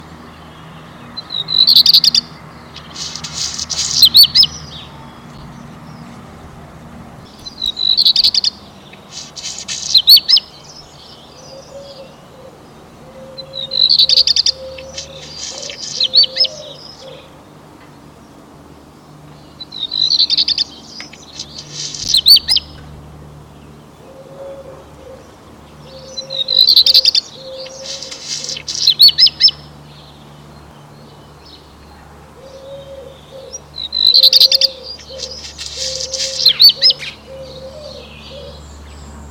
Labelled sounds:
Black Redstart (Phoenicurus ochruros)
- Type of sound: song
- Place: Jullouville, Manche, Normandie, France
- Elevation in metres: 90
- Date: 2023-04-10 09:10